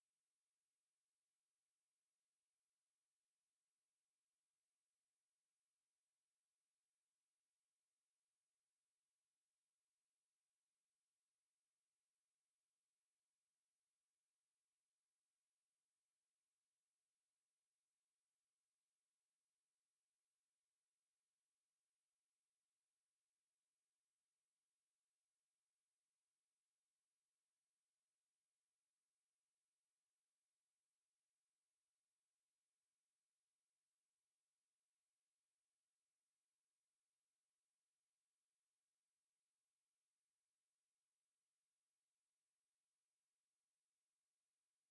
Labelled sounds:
Crested Drongo (Dicrurus forficatus)
- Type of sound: call